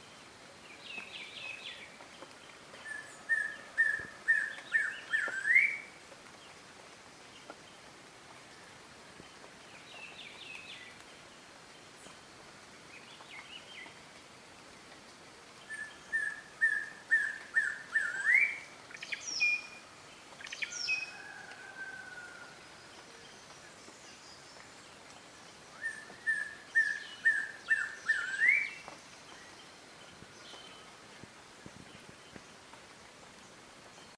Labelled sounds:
Watkins's Antpitta (Grallaria watkinsi)
- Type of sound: song